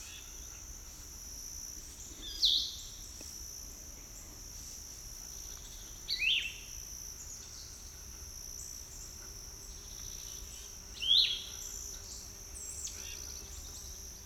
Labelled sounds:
Blue-headed Vireo (Vireo solitarius)
- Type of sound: song
- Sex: male
- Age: adult
- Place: Mountain Springs Rd., Bankhead National Forest, Lawrence County, Alabama, United States
- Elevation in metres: 300
- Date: 2022-08-13 07:00
- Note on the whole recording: Bird singing from near road in mixed woodland